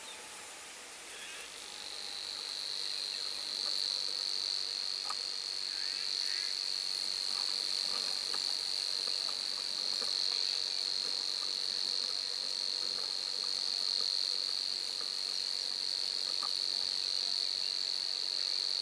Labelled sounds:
Savi's Warbler (Locustella luscinioides)